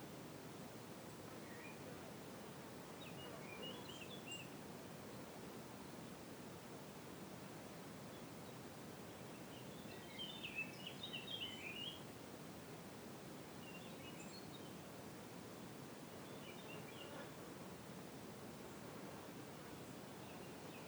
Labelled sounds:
Eurasian Blackcap (Sylvia atricapilla)